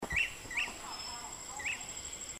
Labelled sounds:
Blue-throated Bee-eater (Merops viridis)
- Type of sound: flight call
- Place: Rainforest Discovery Center, Sepilok, Sabah, Borneo, Malaysia
- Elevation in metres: 50
- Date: 2009-11-01 11:00